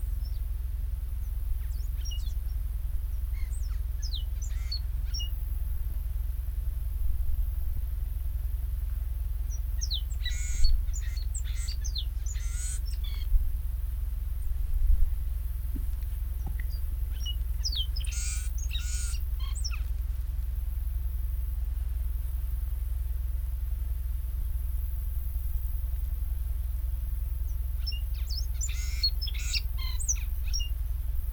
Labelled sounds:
Red-breasted Blackbird (Leistes militaris)
- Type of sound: song
- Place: Finca Bayano (La Jagua Marsh), Panama
- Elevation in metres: 0
- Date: 2018-01-12 11:07
- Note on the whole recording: Seven Red-breasted Meadowlarks (or Blackbirds, depending on which naming convention you follow) perched in a bush about 15 m from me. Four were adult males. Recording was edited to delete wind and periods without singing, noise reduced, and normalized